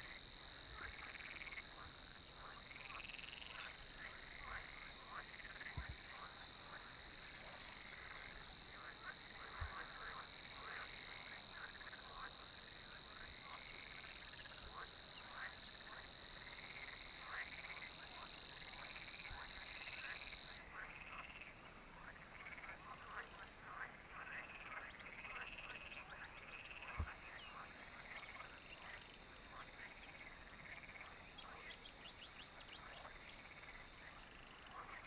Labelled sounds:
Baillon's Crake (Zapornia pusilla)
- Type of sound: song